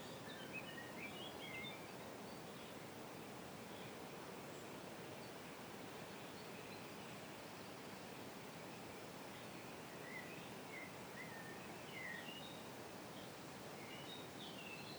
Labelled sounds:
Eurasian Blackcap (Sylvia atricapilla)
- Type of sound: song